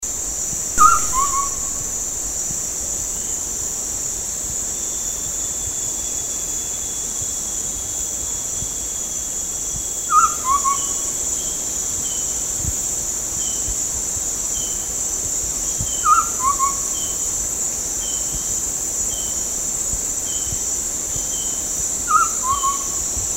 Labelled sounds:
Sunda Scimitar Babbler (Pomatorhinus bornensis)
- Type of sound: song
- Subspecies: bornensis
- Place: Borneo Rainforest Lodge, Danum Valley, Sabah, Borneo, Malaysia
- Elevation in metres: 270
- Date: 2009-08-09